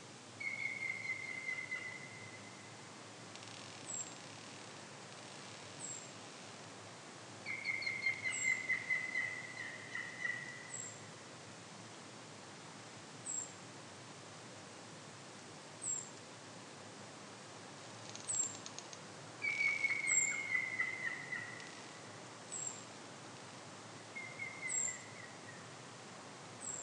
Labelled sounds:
Grey-headed Woodpecker (Picus canus)
- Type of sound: song